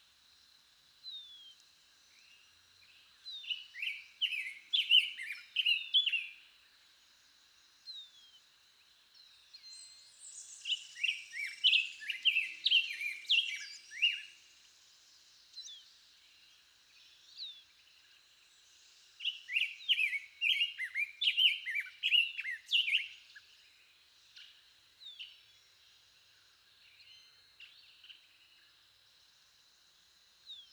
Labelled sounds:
Black-headed Grosbeak (Pheucticus melanocephalus)
- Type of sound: song